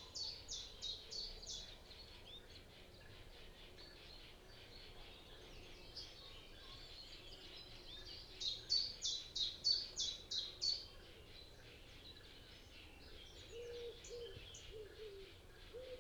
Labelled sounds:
Common Chiffchaff (Phylloscopus collybita)
- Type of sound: song